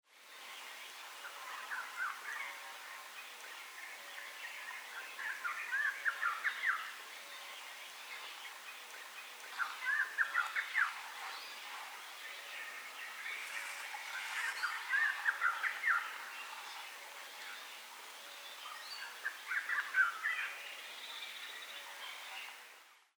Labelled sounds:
Dark-capped Bulbul (Pycnonotus tricolor)
- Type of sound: song
- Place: Mubwindi trail, Ruhija, Bwindi Impenetrable Forest, Uganda
- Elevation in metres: 2200
- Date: 2015-02-27 07:09